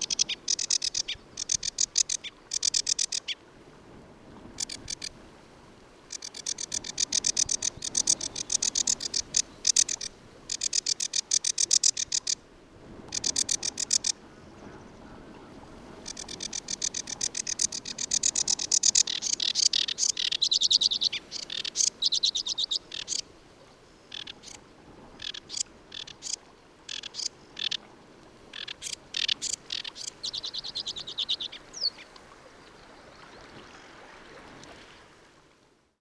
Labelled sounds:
Sedge Warbler (Acrocephalus schoenobaenus)
- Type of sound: song